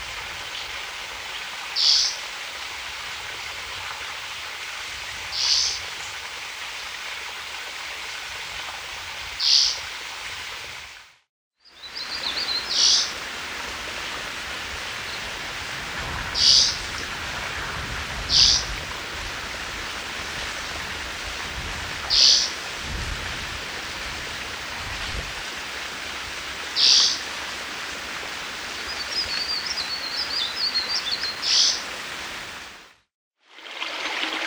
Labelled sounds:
Spotted Forktail (Enicurus maculatus)